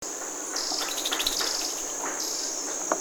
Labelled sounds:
White-winged Cotinga (Xipholena atropurpurea)
- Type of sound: wing sound
- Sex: male
- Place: RPPN Estação Veracel, Porto Seguro, Bahia, Brazil
- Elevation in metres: 90
- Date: 2014-06-04 06:30
- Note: FCF01035 - Fonoteca Casa da Floresta